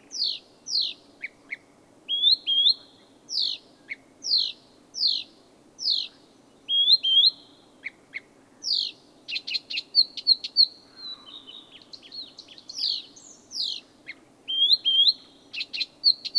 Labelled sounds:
Blyth's Reed Warbler (Acrocephalus dumetorum)